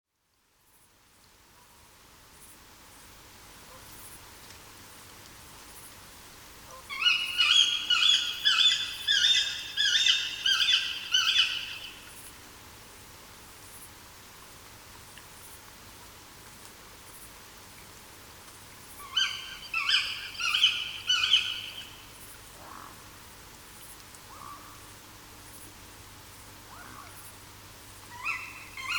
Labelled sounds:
Tawny Owl (Strix aluco)
- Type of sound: call
- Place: Kallerö, Östhammar, Uppland, Sweden
- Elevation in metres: 10
- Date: 2015-09-05 19:06